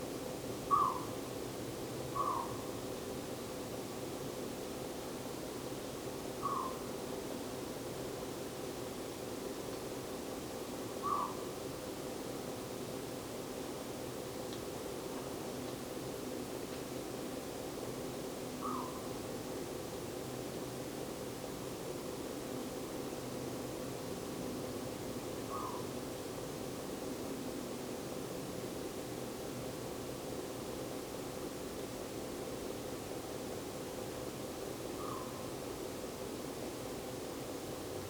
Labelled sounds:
Eurasian Bittern (Botaurus stellaris)